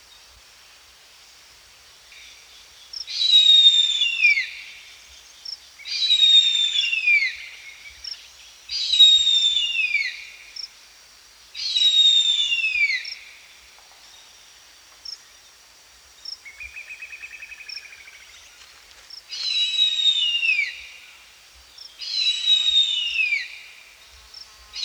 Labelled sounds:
Harpy Eagle (Harpia harpyja)
- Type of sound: song